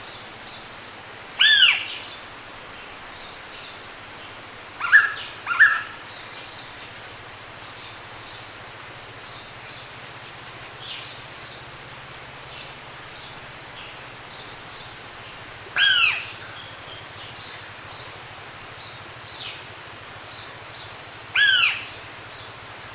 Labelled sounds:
Blue-winged Pitta (Pitta moluccensis)
- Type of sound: call, song
- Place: Bukit Wang, Jitra, Kedah, Malaysia
- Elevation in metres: 90
- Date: 2013-09-02 16:30